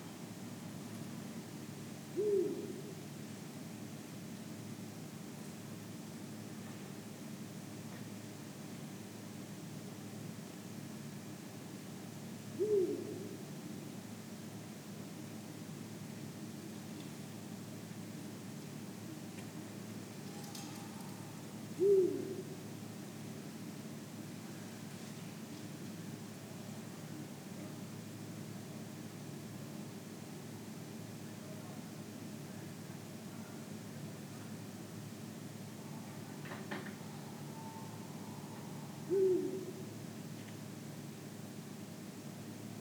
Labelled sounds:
Eurasian Eagle-Owl (Bubo bubo)
- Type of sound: song